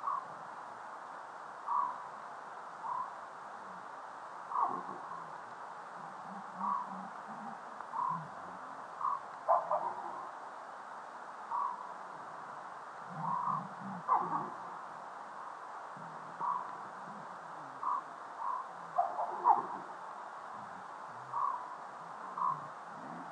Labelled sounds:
African Scops Owl (Otus senegalensis)
- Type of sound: call